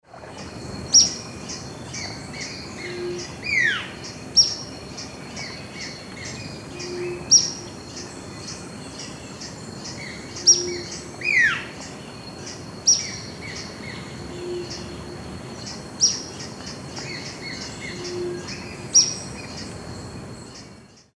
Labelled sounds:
Ornate Flycatcher (Myiotriccus ornatus)
- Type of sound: call
- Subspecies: phoenicurus
- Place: Napo: km 11.6 Narupa-Loreto road, Ecuador
- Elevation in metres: 1350
- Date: 1995-12-16 06:21